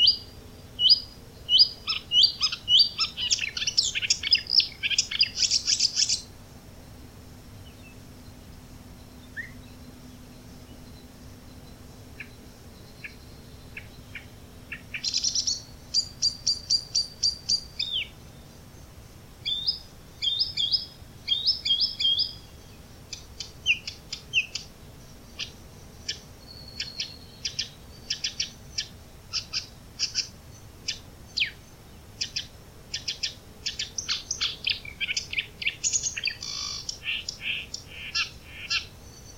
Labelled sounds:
Marsh Warbler (Acrocephalus palustris)
- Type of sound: song